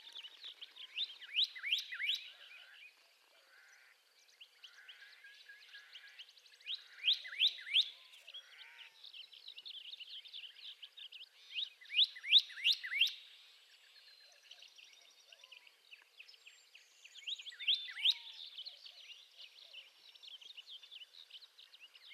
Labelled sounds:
Pyrrhuloxia (Cardinalis sinuatus)
- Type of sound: song